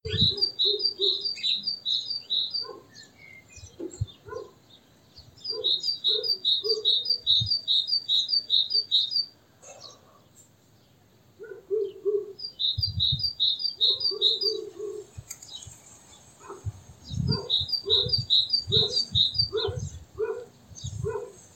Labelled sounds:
Great Tit (Parus major)
- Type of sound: song
- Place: Cuenca Alta del Manzanares (near Soto del Real), Madrid, Comunidad de Madrid, Spain
- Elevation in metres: 950
- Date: 2020-04-04 13:22